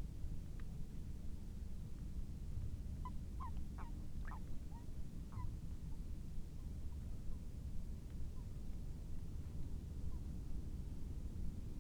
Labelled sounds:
Common Toad (Bufo bufo)
- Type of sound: advertisement call